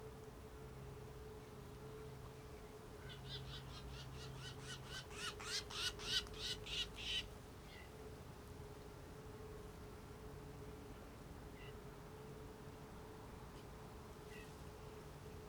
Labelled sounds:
Great Reed Warbler (Acrocephalus arundinaceus)
- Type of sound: call
- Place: Gmina Rydzyna (near Dąbcze), leszczyński, Wielkopolskie, Poland
- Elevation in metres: 90
- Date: 2021-06-23 11:05